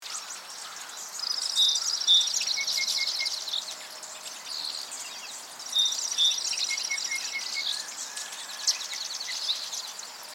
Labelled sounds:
Song Sparrow (Melospiza melodia)
- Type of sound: aberrant, song
- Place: Powderhorn Park, Minneapolis, Hennepin, Minnesota, United States
- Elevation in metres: 260
- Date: 2013-04-08 07:05
- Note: Two strophes of rather abnormal song from an early migrant in an urban park. Recorded with internal microphone of Olympus LS-10S. Filtered low frequencies for wind and urban noise